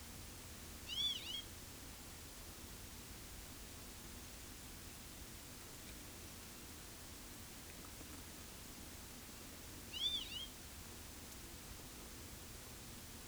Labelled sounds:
Northern Lapwing (Vanellus vanellus)
- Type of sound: call